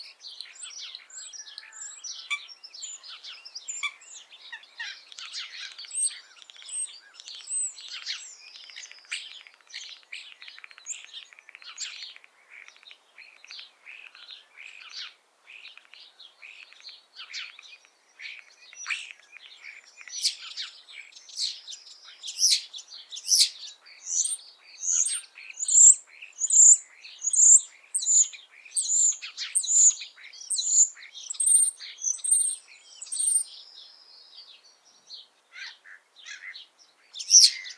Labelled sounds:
Common Starling (Sturnus vulgaris)